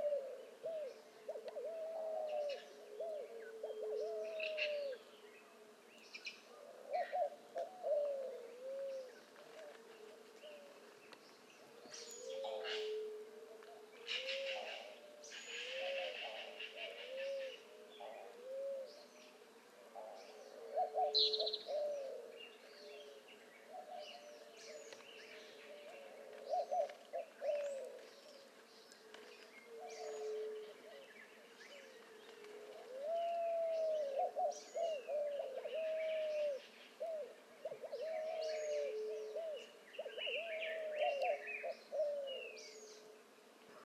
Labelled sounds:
Red-billed Pigeon (Patagioenas flavirostris)
- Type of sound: song